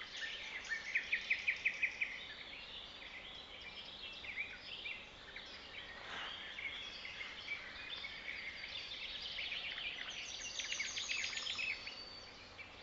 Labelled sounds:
Yellowhammer (Emberiza citrinella)
- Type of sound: song